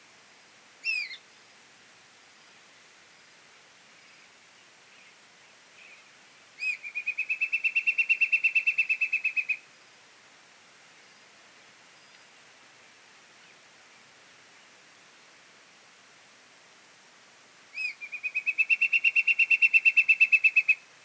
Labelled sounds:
Western Fire-eye (Pyriglena maura)